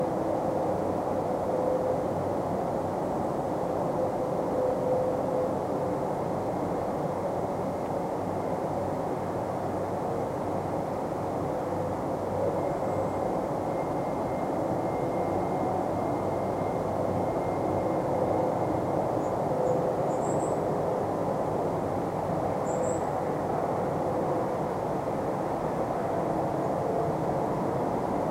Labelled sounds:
Common Firecrest (Regulus ignicapilla)
- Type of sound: flight call, nocturnal flight call
- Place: Villeneuve-d'Ascq, Nord, Hauts-de-France, France
- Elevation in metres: 40
- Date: 2018-09-12 05:05